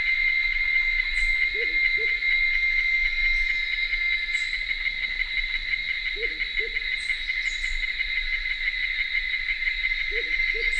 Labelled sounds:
Lesson's Motmot (Momotus lessonii)
- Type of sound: song
- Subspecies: exiguus
- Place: Cayo; Moonracer Farm, Belize
- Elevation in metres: 280
- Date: 2016-05-13 04:30
- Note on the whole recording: Loud cicada noise. Field Number: BZ2016 JRS 091